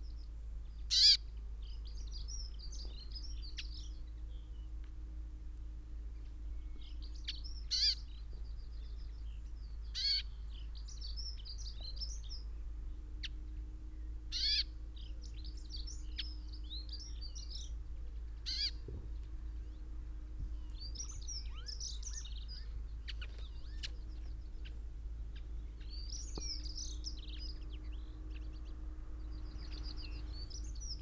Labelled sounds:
Brambling (Fringilla montifringilla)
- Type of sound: call